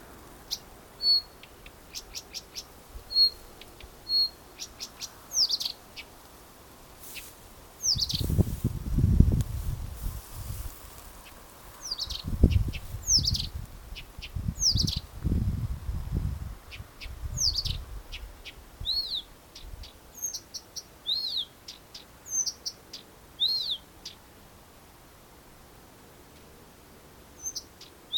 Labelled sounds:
Blyth's Reed Warbler (Acrocephalus dumetorum)
- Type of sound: song
- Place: Ylioppilaskylä, Turku, Southwest Finland, Finland
- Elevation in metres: 10
- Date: 2021-07-01 01:15